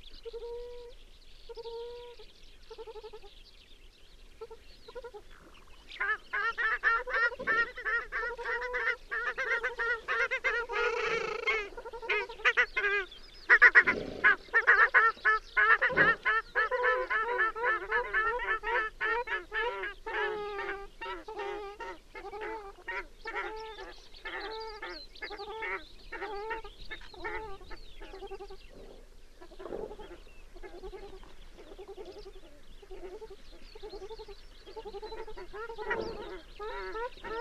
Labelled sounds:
Ruddy Shelduck (Tadorna ferruginea)
- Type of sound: call